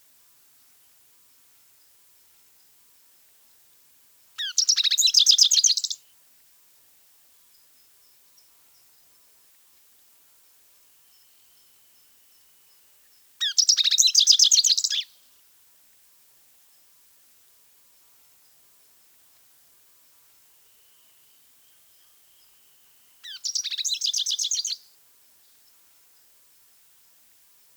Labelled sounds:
Rufous-crowned Sparrow (Aimophila ruficeps)
- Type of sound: song